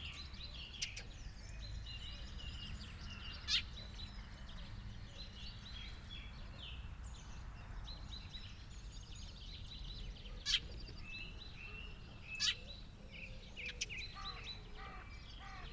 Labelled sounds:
Eurasian Tree Sparrow (Passer montanus)
- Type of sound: call